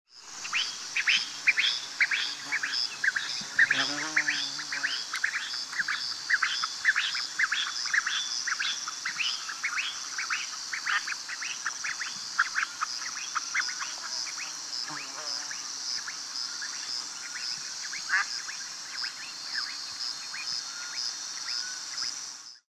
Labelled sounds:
Spur-winged Goose (Plectropterus gambensis)
- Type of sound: call
- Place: Kasanka National Park, Northern Province, Zambia
- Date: 2016-09-21 18:00